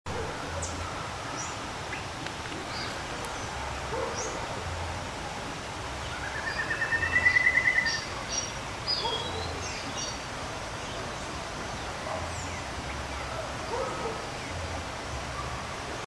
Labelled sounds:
Rusty-breasted Antpitta (Grallaricula ferrugineipectus)
- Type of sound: song
- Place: San Francisco, Vereda El Peñon (Cundinarma), Colombia
- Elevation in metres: 1500
- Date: 2012-01-15 08:00